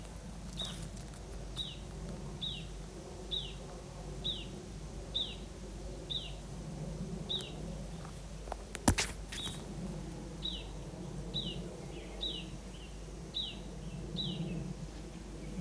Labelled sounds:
Hill Prinia (Prinia superciliaris)
- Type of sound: call, song
- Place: Xima Lake, Puer, Yunnan, China
- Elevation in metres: 1300
- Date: 2023-12-13 15:00